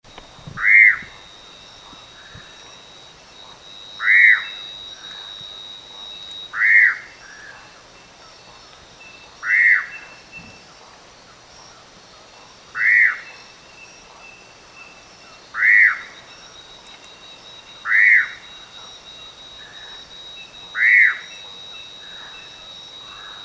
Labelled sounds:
Blackish Nightjar (Nyctipolus nigrescens)
- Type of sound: song
- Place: Cristalino Jungle Lodge, Alta Floresta, Mato Grosso, Brazil
- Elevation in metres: 260
- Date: 2018-08-14 05:00
- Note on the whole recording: About 20ft away perched on top of house surrounded by manicured lawn. Same individual as XC430759, just a few seconds later